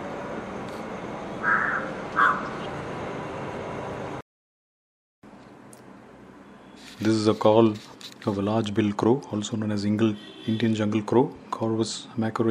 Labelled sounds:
Large-billed Crow (Corvus macrorhynchos)